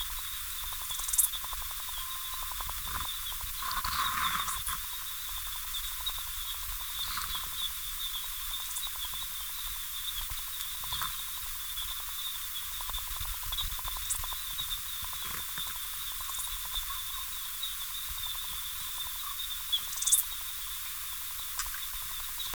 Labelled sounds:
Stal's Saddle Bush-cricket (Lluciapomaresius stalii)
- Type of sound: calling song
- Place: Avila, Puerto de Serranillos, Spain
- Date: 1984-08-13 22:30